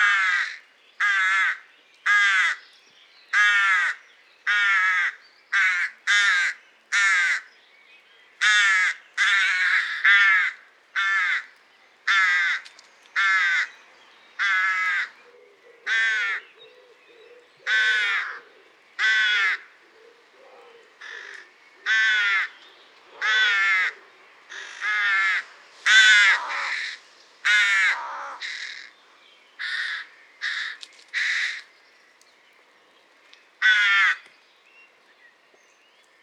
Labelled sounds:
Rook (Corvus frugilegus)